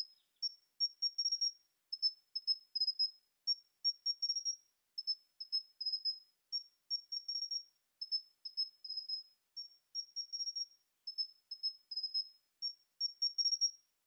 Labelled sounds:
Spotted Elachura (Elachura formosa)
- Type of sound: song